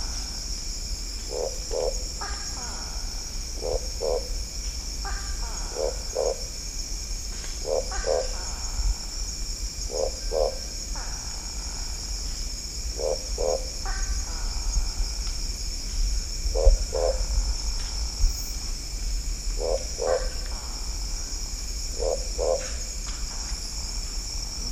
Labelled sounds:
Australian Boobook (Ninox boobook)
- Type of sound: song